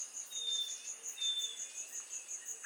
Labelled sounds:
Green Hylia (Hylia prasina)
- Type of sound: song
- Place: Abrafo Forest, Ghana
- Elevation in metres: 170
- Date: 2023-01-01 07:00